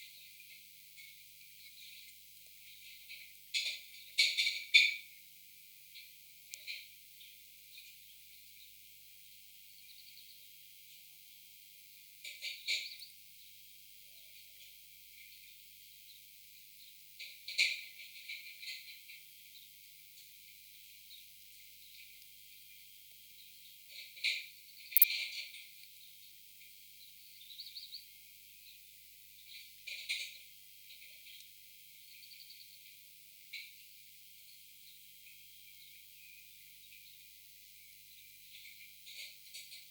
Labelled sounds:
Cyprian Plump Bush-cricket (Isophya mavromoustakisi)
- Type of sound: calling song